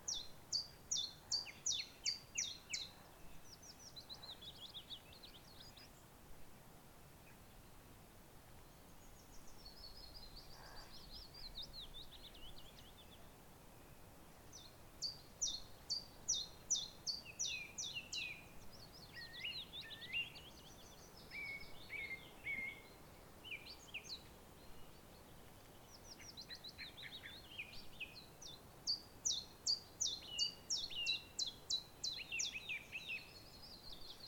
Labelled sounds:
Common Chiffchaff (Phylloscopus collybita)
- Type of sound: song